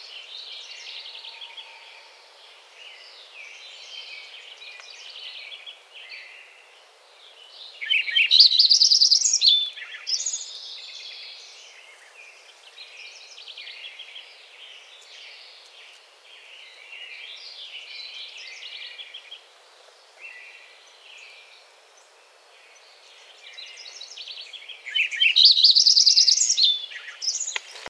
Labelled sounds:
Lincoln's Sparrow (Melospiza lincolnii)
- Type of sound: song